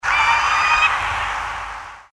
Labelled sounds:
Peregrine Falcon (Falco peregrinus)
- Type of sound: song
- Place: Grutas de Ongamira, Capilla del Monte, Cordoba, Argentina
- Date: 2007-02-09